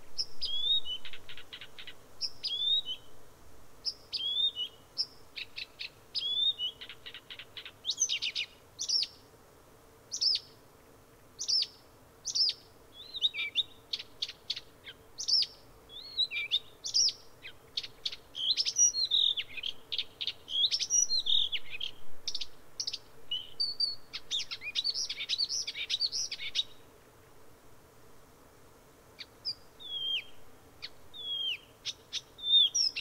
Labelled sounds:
Blyth's Reed Warbler (Acrocephalus dumetorum)